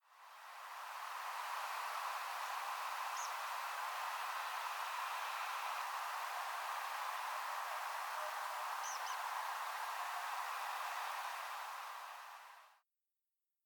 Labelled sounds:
Tree Pipit (Anthus trivialis)
- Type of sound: nocturnal flight call
- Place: Stockholm, Stockholm Municipality, Stockholms län, Sweden
- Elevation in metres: 40
- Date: 2020-08-29 02:00